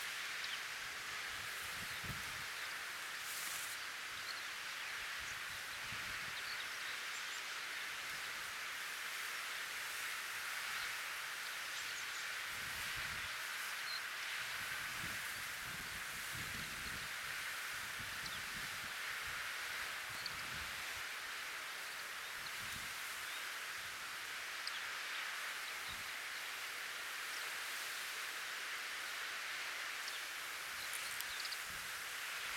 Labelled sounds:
Lapland Longspur (Calcarius lapponicus)
- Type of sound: flight call
- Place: Flamborough Head, East Yorkshire, UK, United Kingdom
- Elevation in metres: 40
- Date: 2020-10-14 11:18
- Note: Flight calls at 0:0.4, 0:2.6, 0:18.s, 0:21.7, 0:22.4, 0:24.6, 0:30.0, 0:31.4